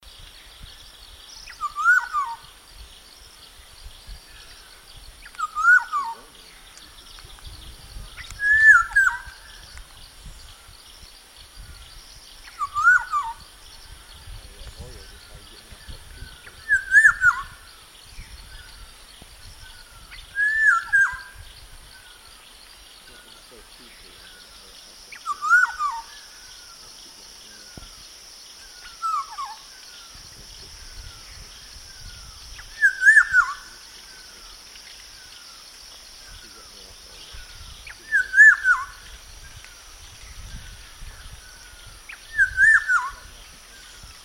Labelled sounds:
Maroon Oriole (Oriolus traillii)
- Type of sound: song
- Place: Chong Yen, Mae Wong NP, Thailand
- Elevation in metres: 1300
- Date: 2016-10-24 16:30